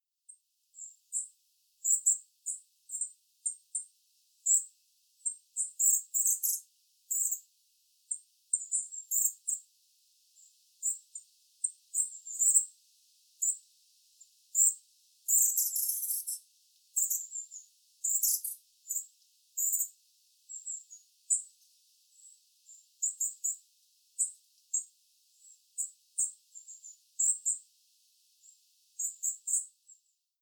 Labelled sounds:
European Robin (Erithacus rubecula)
- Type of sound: call
- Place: Essen, Düsseldorf, Nordrhein-Westfalen, Germany
- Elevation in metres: 120
- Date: 2017-07-19 17:30